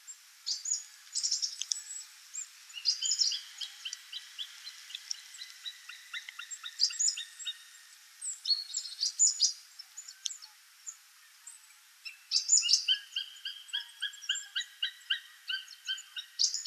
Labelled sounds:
Willow Tit (Poecile montanus)